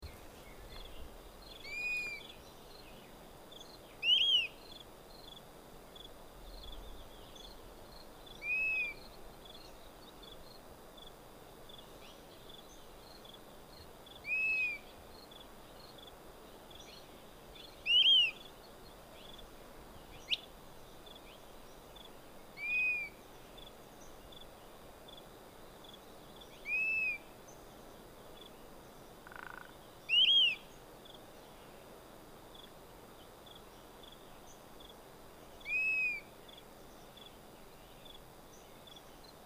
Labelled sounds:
Dusky-capped Flycatcher (Myiarchus tuberculifer)
- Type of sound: call
- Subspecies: olivascens
- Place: Rucker Canyon, Chiricahua Mountains, United States
- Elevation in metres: 1800
- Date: 2008-06-18
- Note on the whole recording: calls given at "dawn"; regular peeur call, a song phrase, whit call